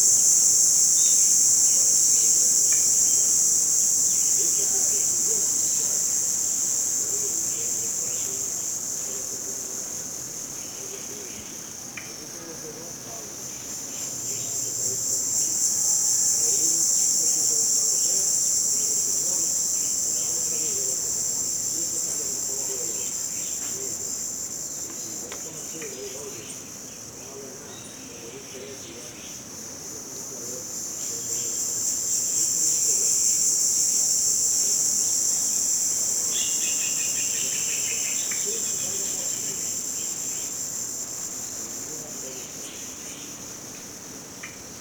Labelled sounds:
Hispaniolan Woodpecker (Melanerpes striatus)
- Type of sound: song